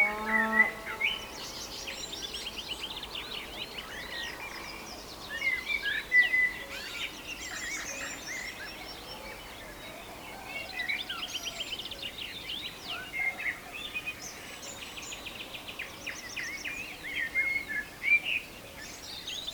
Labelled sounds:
Common Blackbird (Turdus merula)
- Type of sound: song